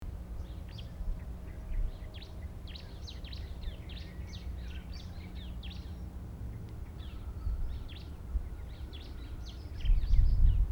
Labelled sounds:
Bar-winged Prinia (Prinia familiaris)
- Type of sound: song
- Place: South Denpasar (near Denpasar), Denpasar, Bali, Indonesia
- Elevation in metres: 0
- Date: 2013-10-16 16:00